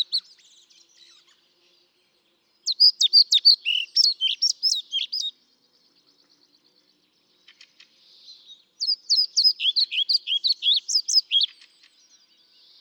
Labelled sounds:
European Pied Flycatcher (Ficedula hypoleuca)
- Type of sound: song